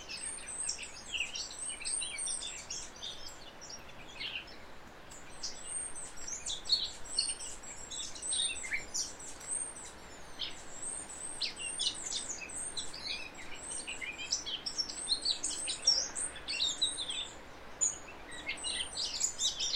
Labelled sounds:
Eurasian Blackcap (Sylvia atricapilla)
- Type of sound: subsong